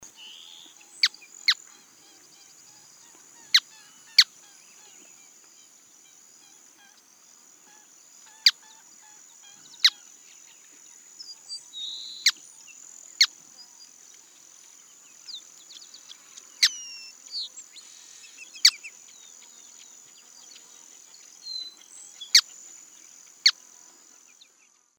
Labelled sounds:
Yellow-chinned Spinetail (Certhiaxis cinnamomeus)
- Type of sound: call
- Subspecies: russeolus
- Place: Pirapora, MG. Rio das Velhas, Brazil
- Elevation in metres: 540
- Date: 2002-02-11 18:19
- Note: Pasture and wetland near the Rio das Velhas. This is Call A in our DVD-ROM 'Birds of Brazil'